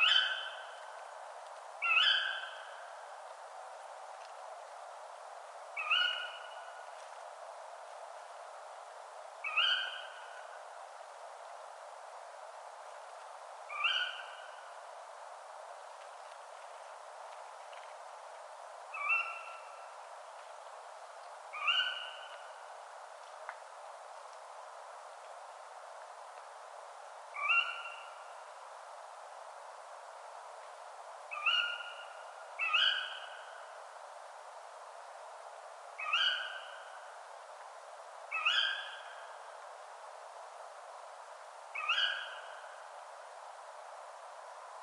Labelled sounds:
Tawny Owl (Strix aluco)
- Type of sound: call